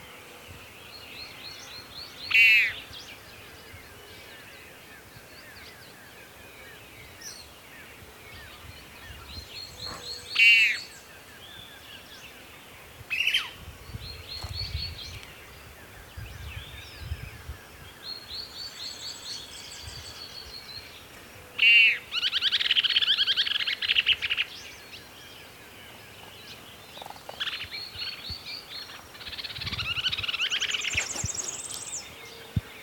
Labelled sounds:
Suiriri Flycatcher (Suiriri suiriri)
- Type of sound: call, song
- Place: Blumental, Teniente Primero Manuel Irala Fernández, Presidente Hayes, Paraguay
- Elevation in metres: 110
- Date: 2014-09-21 07:00